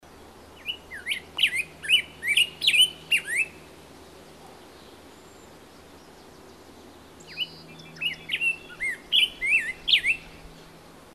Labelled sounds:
Black-headed Grosbeak (Pheucticus melanocephalus)
- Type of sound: song
- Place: Mount Vernon, Skagit County, Washington, United States
- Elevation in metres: 0
- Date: 2018-05-22 16:00
- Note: Initially heard the song from the parking lot, followed the lead and was successful in finding the grosbeak, total of two found today